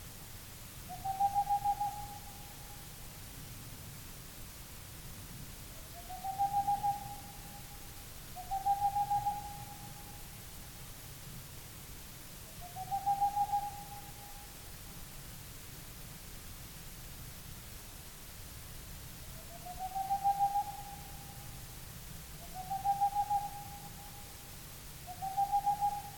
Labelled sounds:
Boreal Owl (Aegolius funereus)
- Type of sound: song